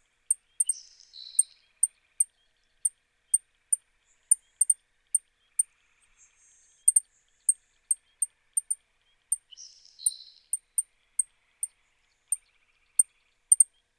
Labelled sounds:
LeConte's Sparrow (Ammospiza leconteii)
- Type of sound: call